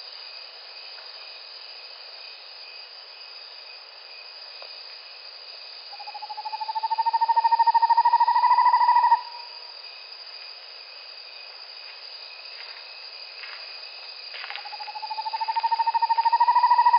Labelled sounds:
Buff-fronted Owl (Aegolius harrisii)
- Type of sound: song